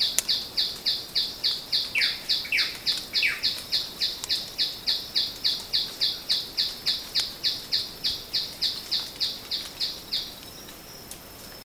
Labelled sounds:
Boa Nova Tapaculo (Scytalopus gonzagai)
- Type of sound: song